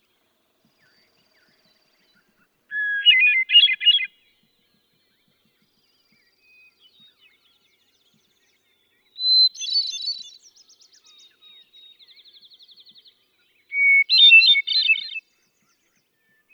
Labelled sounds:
Hermit Thrush (Catharus guttatus)
- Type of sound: song